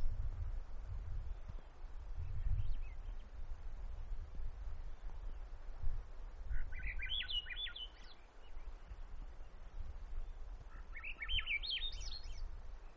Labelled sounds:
Swainson's Thrush (Catharus ustulatus)
- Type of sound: song